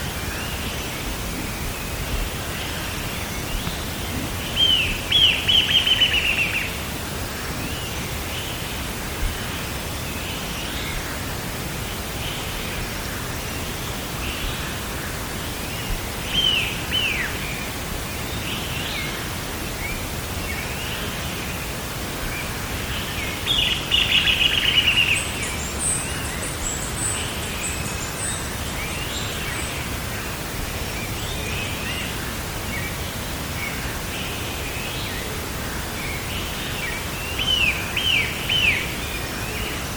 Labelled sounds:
Narrow-billed Woodcreeper (Lepidocolaptes angustirostris)
- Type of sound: song